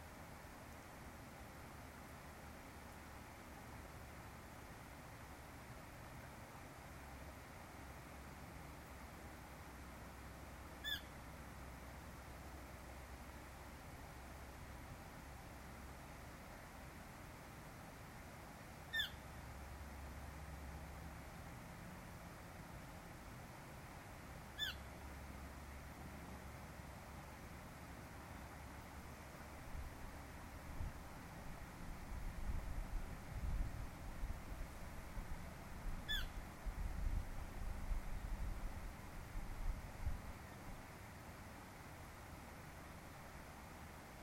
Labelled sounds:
Mouse-colored Tapaculo (Scytalopus speluncae)
- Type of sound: call